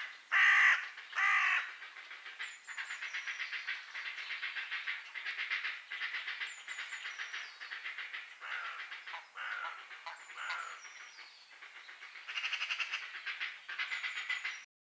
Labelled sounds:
Eurasian Magpie (Pica pica)
- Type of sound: alarm call